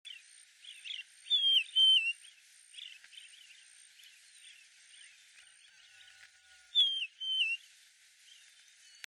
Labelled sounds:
Rufous-naped Lark (Mirafra africana)
- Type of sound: song
- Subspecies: tropicalis
- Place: Nyando Valley, Kenya
- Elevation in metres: 1215
- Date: 2011-01-20 15:00